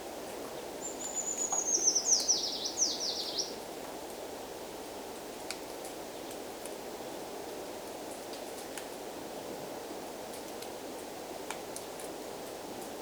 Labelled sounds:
Eurasian Treecreeper (Certhia familiaris)
- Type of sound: song